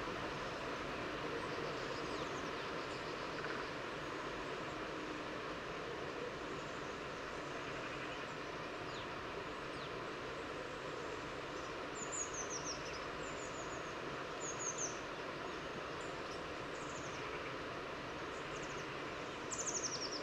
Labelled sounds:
Great Spotted Woodpecker (Dendrocopos major)
- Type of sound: drumming